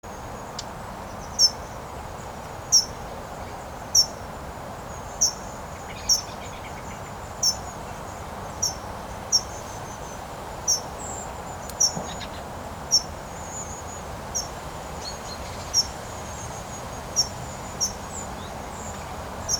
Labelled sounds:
Dunnock (Prunella modularis)
- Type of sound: alarm call
- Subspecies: modularis
- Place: Cheboksary, gorod Cheboksary, Республика Чувашская - Чувашия, Russian Federation
- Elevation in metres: 190
- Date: 2016-10-01 10:00